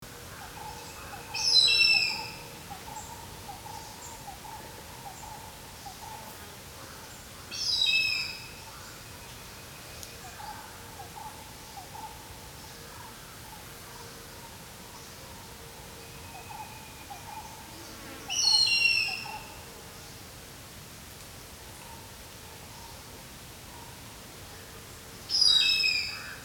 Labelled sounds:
Indian Grey Hornbill (Ocyceros birostris)
- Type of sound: call
- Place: Yeoor hills, Thane, Maharashtra, India
- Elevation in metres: 120
- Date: 2013-12-30 10:04